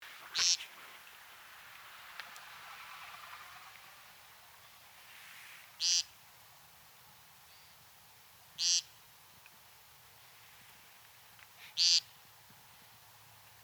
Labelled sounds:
American Woodcock (Scolopax minor)
- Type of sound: call
- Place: Tama (near Burlington), Des Moines, Iowa, United States
- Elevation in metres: 220
- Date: 2020-03-03 18:30
- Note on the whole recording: About 25m away in tall grass prairie